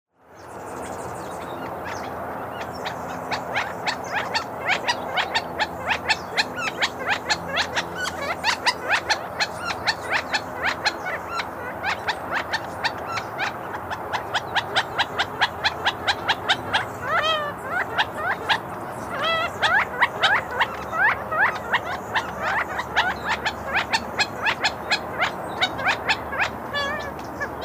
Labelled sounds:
Gambel's Quail (Callipepla gambelii)
- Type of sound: call
- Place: Gilbert Water Ranch/Riparian Preserve, Maricopa County, Arizona, United States
- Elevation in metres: 380
- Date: 2018-01-12 12:08